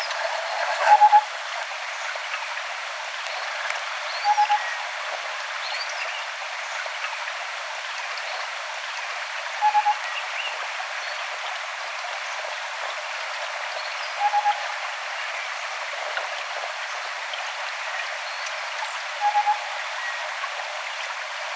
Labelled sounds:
Tropical Boubou (Laniarius major)
- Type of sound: call, song
- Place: North Kinangop (near Ndunyu Njeru), North Kinangop, Nyandarua County, Kenya
- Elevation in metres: 2700
- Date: 2022-04-11 07:30
- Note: series of evenly spaced three-note whistles